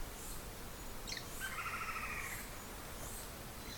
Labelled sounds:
Lineated Woodpecker (Dryocopus lineatus)
- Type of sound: song
- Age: adult
- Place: Porto Franco, Maranhão Ecopousada Brasil, Brazil
- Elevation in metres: 280
- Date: 2023-07-13 9:45
- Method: in the hand